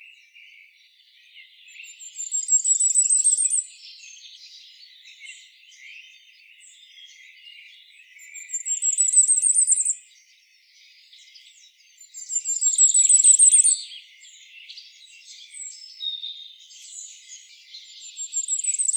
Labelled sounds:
Common Firecrest (Regulus ignicapilla)
- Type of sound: song